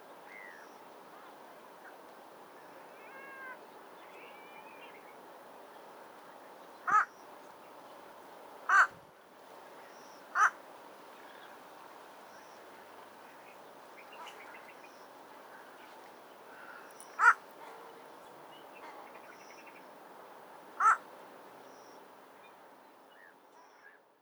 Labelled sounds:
Squacco Heron (Ardeola ralloides)
- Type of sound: call